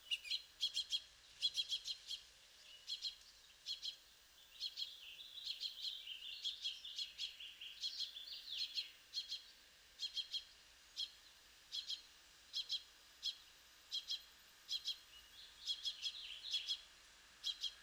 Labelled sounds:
House Finch (Haemorhous mexicanus)
- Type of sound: begging call